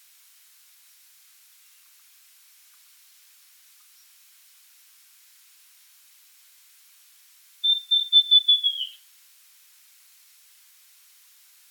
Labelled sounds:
Southern Chestnut-tailed Antbird (Sciaphylax hemimelaena)
- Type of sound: song